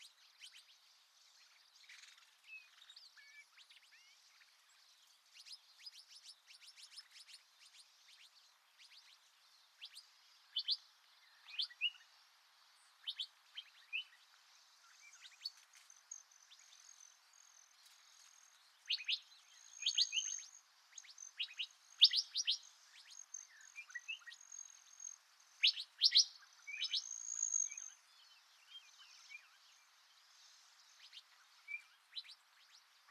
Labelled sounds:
Curve-billed Thrasher (Toxostoma curvirostre)
- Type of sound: call